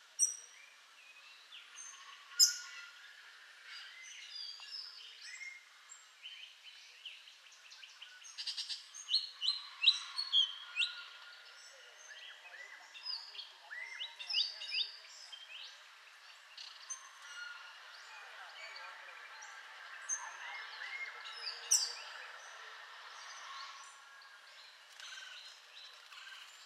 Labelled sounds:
Cinnamon-bellied Saltator (Saltator grandis)